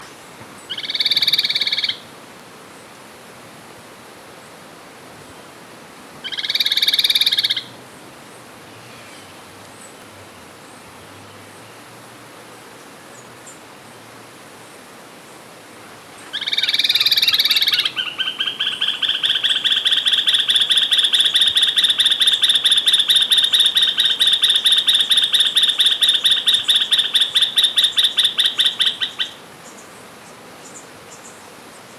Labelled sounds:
Merida Tapaculo (Scytalopus meridanus)
- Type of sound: call
- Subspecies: fuscicauda
- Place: Dinira National Park, Lara, Venezuela
- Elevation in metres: 2400
- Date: 2000-07-23 09:00
- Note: ID certainty 100%. (Archiv. tape 111 side B track 37 seq. A)